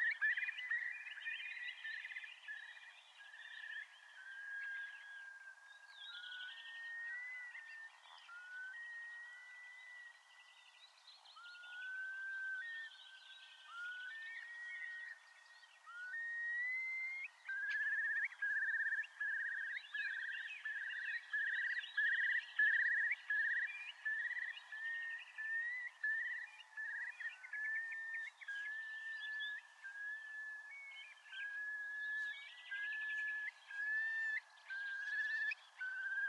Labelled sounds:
Eurasian Curlew (Numenius arquata)